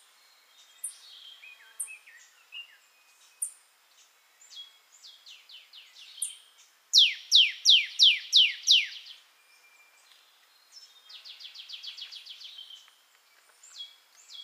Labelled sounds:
Green-backed Sparrow (Arremonops chloronotus)